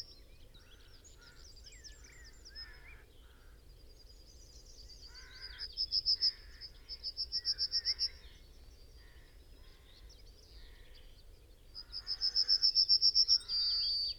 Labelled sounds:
Yellowhammer (Emberiza citrinella)
- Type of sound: song